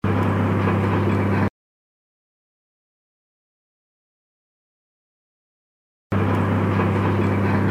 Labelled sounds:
Carpentarian Grasswren (Amytornis dorotheae)
- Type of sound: call
- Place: Gunpowder, Mount Isa City, Queensland, Australia
- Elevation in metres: 420
- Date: 2015-07-15 10:00